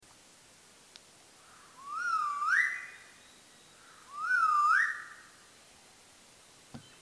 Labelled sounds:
Magnificent Riflebird (Ptiloris magnificus)
- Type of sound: song
- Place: Kutini-Payamu (Iron Range) National Park (CYPAL) (near Lockhart), Cook Shire, Queensland, Australia
- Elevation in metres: 50
- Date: 2022-09-21 09:00
- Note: A two note call from a bird in the rainforest near the road